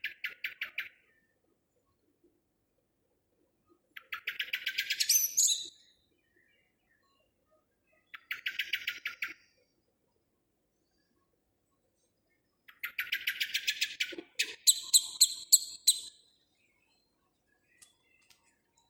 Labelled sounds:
Common Blackbird (Turdus merula)
- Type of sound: song